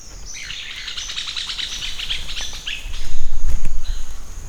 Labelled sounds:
Streaked Flycatcher (Myiodynastes maculatus)
- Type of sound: song
- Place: Isla Riberalta, Beni, BO, Bolivia
- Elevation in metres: 150
- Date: 2005-11-14 07:10
- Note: track T436. Habitat: A few mid-stature trees in tall Cecropia woodland. Weather: Clear, humid. Perch height: 12m. Distance to observer: 15m. Id-ed by: Sight. Sex of main vocalizer: ?. Number vocalizing: 1